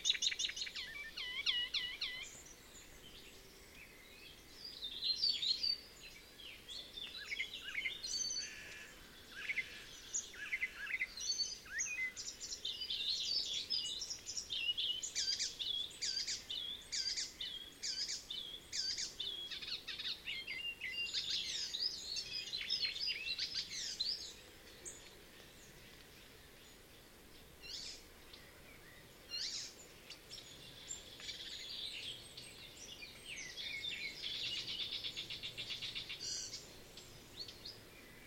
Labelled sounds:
Icterine Warbler (Hippolais icterina)
- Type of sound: song